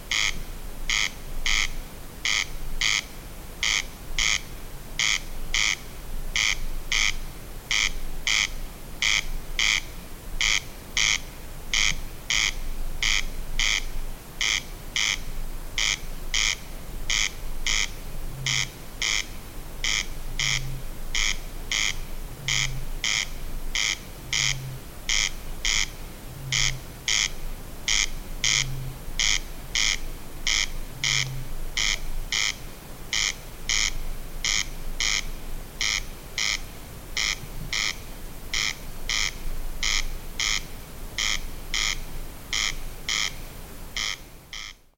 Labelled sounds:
Corn Crake (Crex crex)
- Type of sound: song